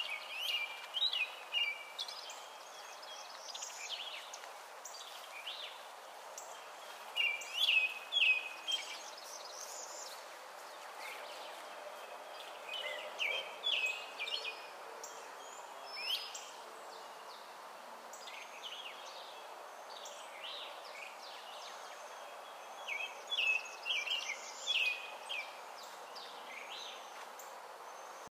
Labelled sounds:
American Robin (Turdus migratorius)